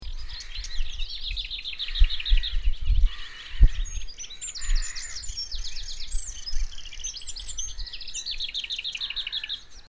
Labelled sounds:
Lesser Whitethroat (Curruca curruca)
- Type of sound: song
- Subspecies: curruca
- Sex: male
- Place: Great Britain (near Egleton), Rutland, England, United Kingdom
- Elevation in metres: 90
- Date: 2021-05-10 05:30
- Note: Two song phrases from bird in scrub, with Wren in between